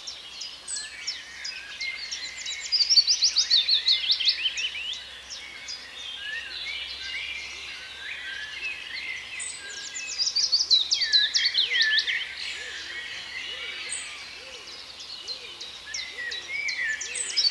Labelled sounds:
Willow Warbler (Phylloscopus trochilus)